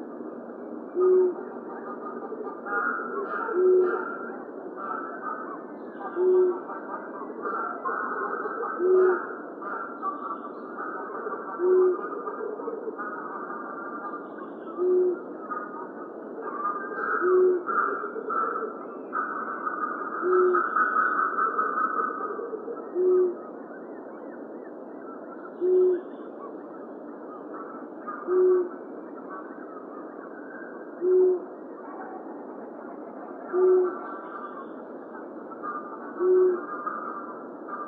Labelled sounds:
Long-eared Owl (Asio otus)
- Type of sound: song